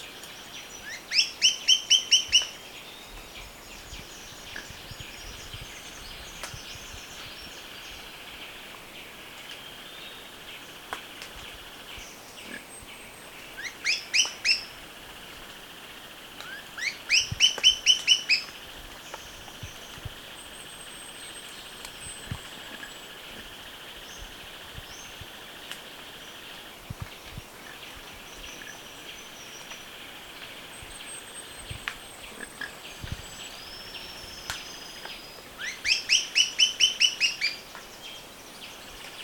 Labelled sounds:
Black-throated Tody-Tyrant (Hemitriccus granadensis)
- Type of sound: song